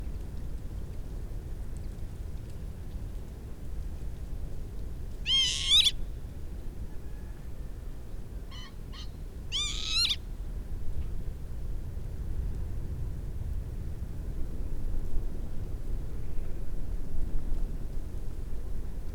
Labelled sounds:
Northern Lapwing (Vanellus vanellus)
- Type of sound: call
- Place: Kilchoman, Argyll and Bute, Scotland, United Kingdom
- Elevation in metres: 0
- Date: 2018-05-22 18:10